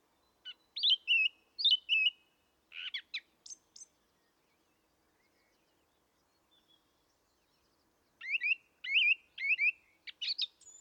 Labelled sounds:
Song Thrush (Turdus philomelos)
- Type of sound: song